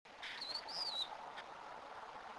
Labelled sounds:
White-winged Black Tyrant (Knipolegus aterrimus)
- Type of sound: call
- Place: Sorata, La Paz, Bolivia
- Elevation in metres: 2700
- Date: 2010-07-23 10:00